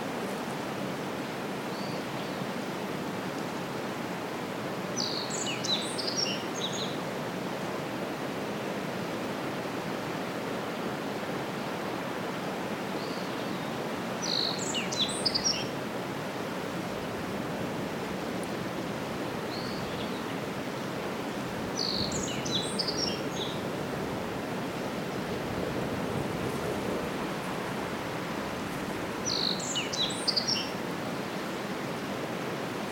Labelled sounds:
Meadow Bunting (Emberiza cioides)
- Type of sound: song